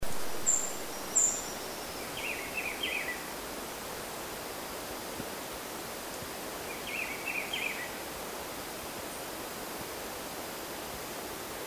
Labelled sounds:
Rufous-browed Peppershrike (Cyclarhis gujanensis)
- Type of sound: song
- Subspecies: tarijae
- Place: Argentina Calilegua National Park, Jujuy, Argentina
- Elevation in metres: 1700
- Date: 2009-03-13